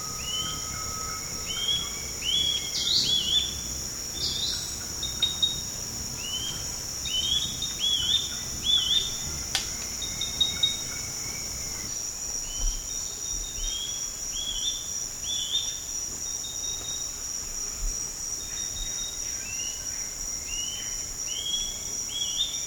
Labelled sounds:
Grey-crowned Flatbill (Tolmomyias poliocephalus)